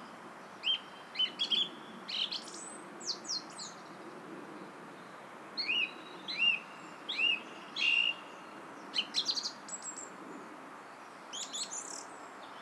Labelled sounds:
Song Thrush (Turdus philomelos)
- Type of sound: song